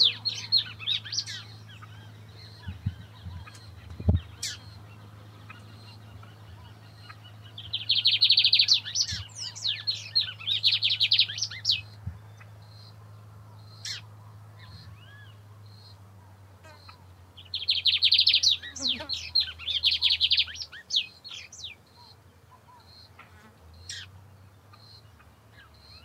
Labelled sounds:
Lined Seedeater (Sporophila lineola)